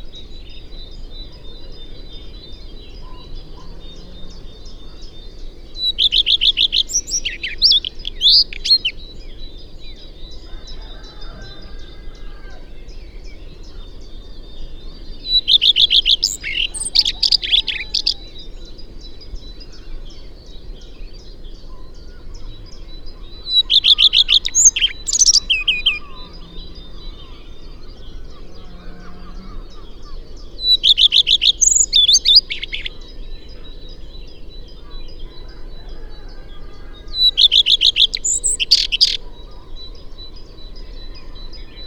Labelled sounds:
Common Redstart (Phoenicurus phoenicurus)
- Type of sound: song